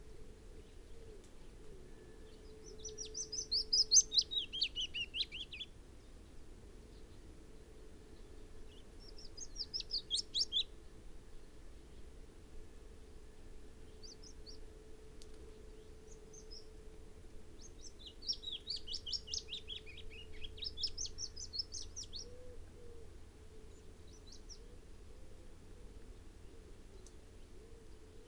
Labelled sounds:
Willow Warbler (Phylloscopus trochilus)
- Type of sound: call, song
- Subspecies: trochilus
- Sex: male
- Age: adult
- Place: Ryedale District (near West Lutton), North Yorkshire, England, United Kingdom
- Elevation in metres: 100
- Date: 2021-07-17 06:45